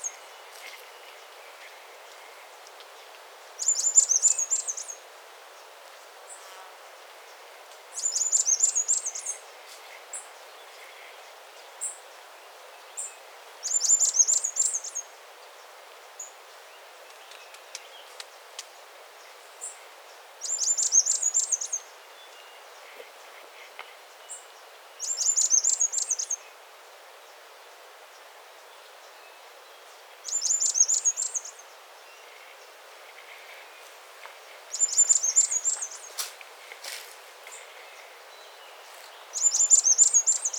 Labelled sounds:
Slaty Flowerpiercer (Diglossa plumbea)